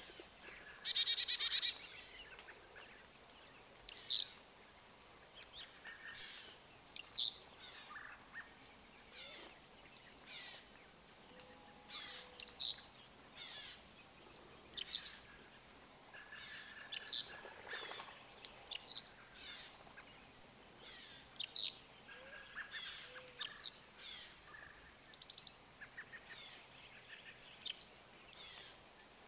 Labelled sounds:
Carolina Chickadee (Poecile carolinensis)